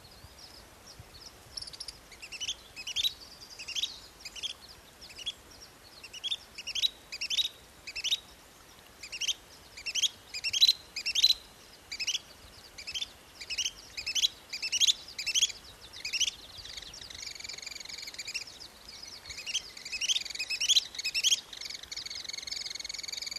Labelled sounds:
Mouse-colored Thistletail (Asthenes griseomurina)
- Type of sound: call